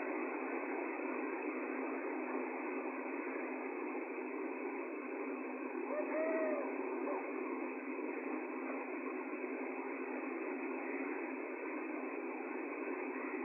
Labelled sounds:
Eurasian Collared Dove (Streptopelia decaocto)